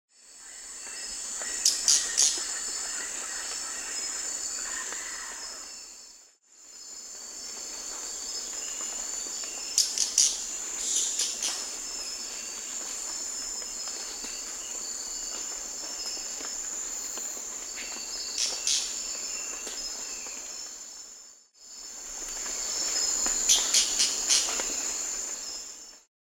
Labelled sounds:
Red-capped Manakin (Ceratopipra mentalis)
- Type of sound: call
- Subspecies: minor
- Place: Esmeraldas: Agua Blanca, Río Chimbagal, Ecuador
- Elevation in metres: 100
- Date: 2001-05-24
- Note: Moore et al. 2013: Bird Sounds of Ecuador DVD Several males